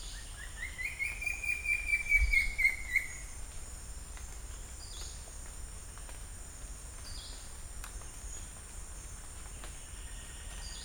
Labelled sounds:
Cocoa Woodcreeper (Xiphorhynchus susurrans)
- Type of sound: song
- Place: Pipeline Road, Soberania National Park, Panama
- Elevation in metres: 70
- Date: 2017-06-01 06:45
- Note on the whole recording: Two song types here. Sang the first type many times (e.g., 0:00, 0:14, 0:26, 0:40, 0:54); sang the second type once at 1:47